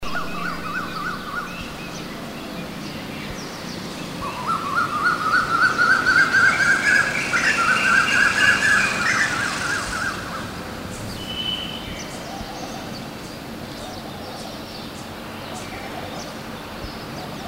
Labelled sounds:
Asian Koel (Eudynamys scolopaceus)
- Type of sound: song
- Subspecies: scolopaceus
- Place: Shapura House, Bani Park, Jaipur, Rajastan, India
- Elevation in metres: 200
- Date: 2011-03-07
- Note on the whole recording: Heard these every morning from the rooftop here, sorry about the car noise